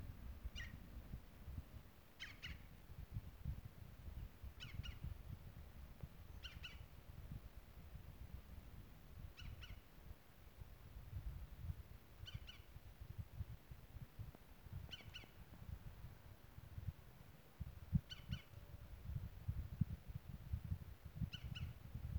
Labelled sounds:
European Green Woodpecker (Picus viridis)
- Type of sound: call
- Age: adult
- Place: Chorges, Hautes-Alpes, Provence-Alpes-Côte d'Azur, France
- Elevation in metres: 1000
- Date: 2020-12-29 15:30